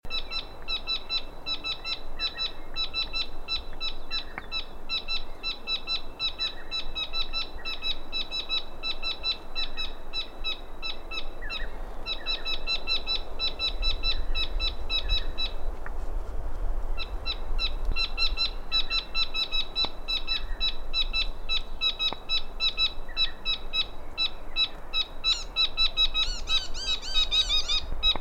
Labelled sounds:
Yunnan Nuthatch (Sitta yunnanensis)
- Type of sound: call
- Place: Hills west of Shuhe, near Lijiang, Yunnan, China
- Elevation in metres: 2700
- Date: 2012-06-08 16:00
- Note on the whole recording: Two birds, presumably a pair, calling as they came in to playback. The entire area is dominated by (poorly-managed) coniferous plantation